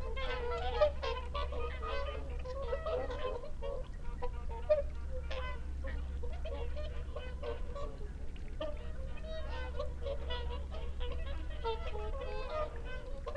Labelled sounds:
Whooper Swan (Cygnus cygnus)